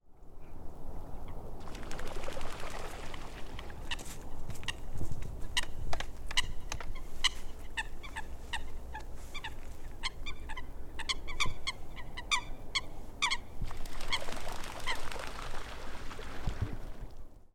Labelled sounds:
Eurasian Coot (Fulica atra)
- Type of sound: call
- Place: Viverone (near Masseria-comuna), Provincia di Biella, Piemonte, Italy
- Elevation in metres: 240
- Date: 2021-12-12 10:26